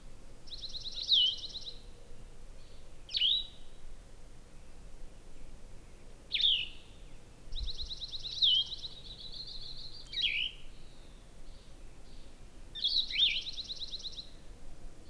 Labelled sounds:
Cassin's Vireo (Vireo cassinii)
- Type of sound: song
- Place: Carman Valley, Sierra County, California, United States
- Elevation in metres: 1520
- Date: 2010-06-17 06:18
- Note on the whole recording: this is a continuation of file XC103095 - same individual, same session